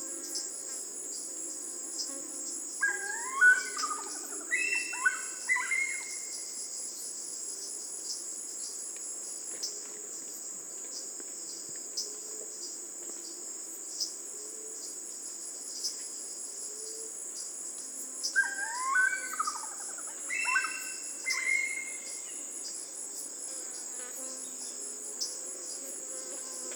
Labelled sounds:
Dusky Megapode (Megapodius freycinet)
- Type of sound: song